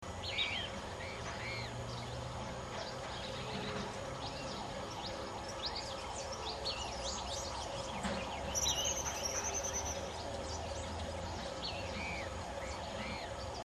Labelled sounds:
Swainson's Flycatcher (Myiarchus swainsoni)
- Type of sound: song
- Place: Minas, Uruguay
- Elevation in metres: 00
- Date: 2006-10-13 7:40